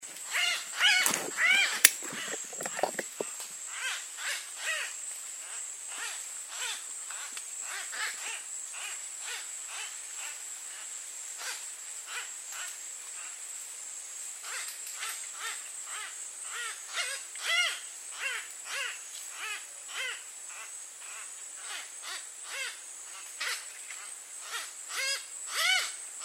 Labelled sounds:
Guianan Cock-of-the-rock (Rupicola rupicola)
- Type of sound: call
- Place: Presidente Figueiredo, Presidente Figueiredo, Amazonas, Brazil
- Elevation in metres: 110
- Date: 2015-09-07 16:00
- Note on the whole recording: Natural vocalizations from a lek (same as in XC286568) of >10 individuals perched 0-4m up in a patch of dense vine-like growth in short-stature campinarana forest. In this cut are a few louder sounds given in chases (possibly in the presence of a female) as well as clicks (mechanical?) and quiet vocalizations as the birds turned around on perches or switched perches. I tried to edit out most shutter-sounds of cameras, but some overlapped the vocalizations